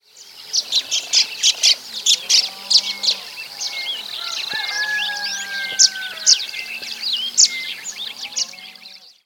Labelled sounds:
Scaly-feathered Weaver (Sporopipes squamifrons)
- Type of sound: call
- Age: adult
- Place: Ditsobotla Local Municipality (near Dupperspos), Ngaka Modiri Molema, North West, South Africa
- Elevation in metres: 1500
- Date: 2021-02-12 05:00
- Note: Calling from bush to bush as they foraged